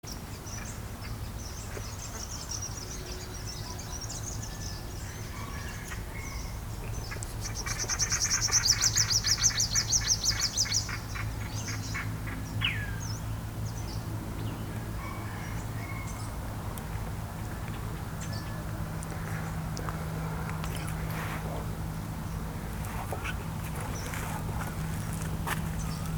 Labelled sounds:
Purple Sunbird (Cinnyris asiaticus)
- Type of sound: song
- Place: Tambon Pran Buri, Amphoe Pran Buri, Chang Wat Prachuap Khiri Khan, Thailand
- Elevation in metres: 0
- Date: 2016-02-03 08:30